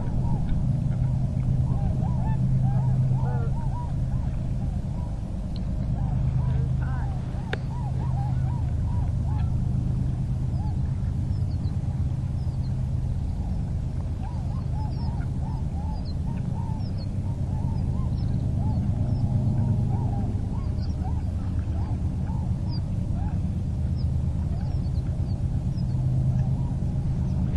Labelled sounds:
Tundra Swan (Cygnus columbianus)
- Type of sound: call